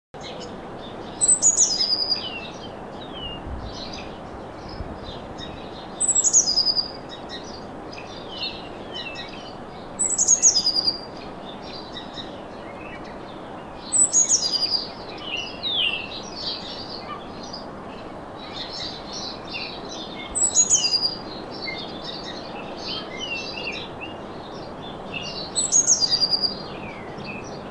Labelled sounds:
Eurasian Blue Tit (Cyanistes caeruleus)
- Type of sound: song
- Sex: male
- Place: Great Britain (near Saint Mellons), Cardiff, Wales, United Kingdom
- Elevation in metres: 10
- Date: 2021-02-25 08:25
- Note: A bird singing from a tree at the end of my neighbours suburban garden on the outskirts of Cardiff. recording was filtered to remove background noise such as traffic et cetera